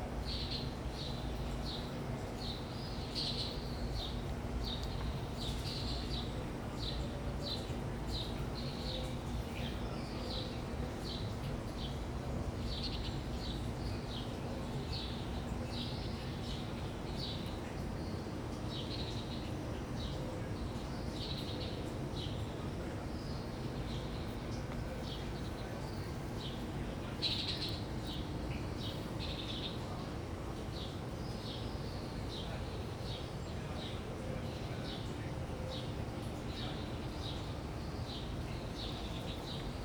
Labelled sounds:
Antillean Nighthawk (Chordeiles gundlachii)
- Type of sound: call